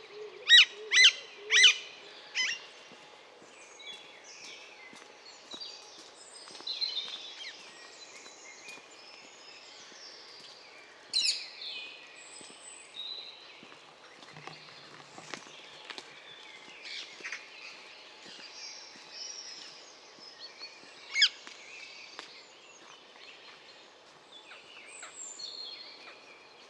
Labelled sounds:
Alexandrine Parakeet (Psittacula eupatria)